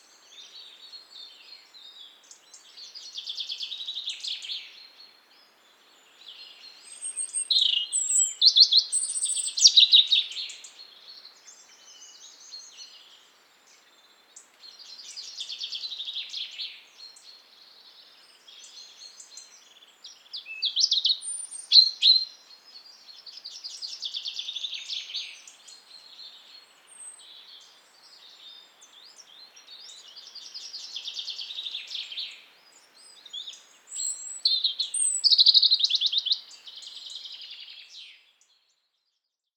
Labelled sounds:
European Robin (Erithacus rubecula)
- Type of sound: song